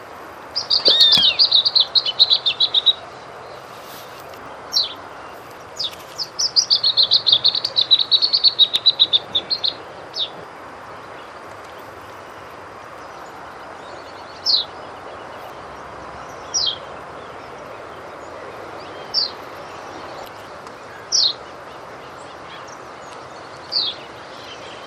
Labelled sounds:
Southern Yellowthroat (Geothlypis velata)
- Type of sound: call, song
- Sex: male
- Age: adult
- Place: Setor Samambaia, mata seca, perto da UFG-Agronomia, Goiânia-Goiás, Brazil
- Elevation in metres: 750
- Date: 2020-07-31 6:41